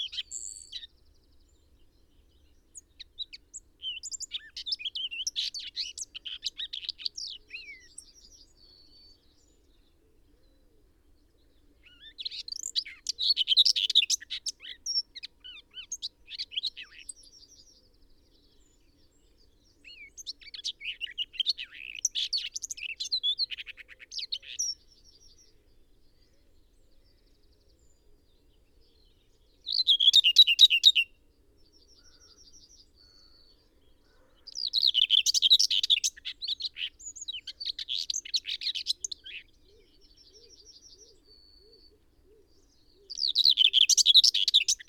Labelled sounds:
Common Whitethroat (Curruca communis)